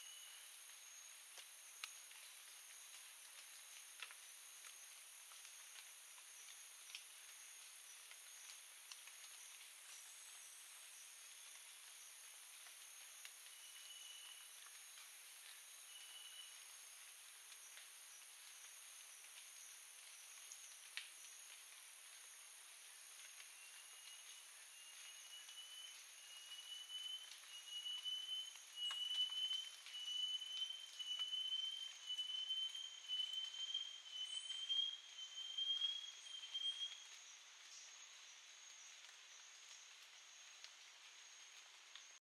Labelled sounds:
Banded Antbird (Dichrozona cincta)
- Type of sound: song